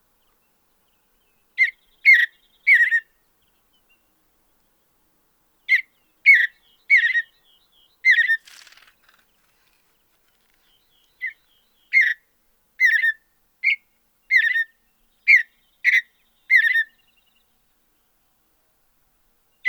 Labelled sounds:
Mountain Bluebird (Sialia currucoides)
- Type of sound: dawn song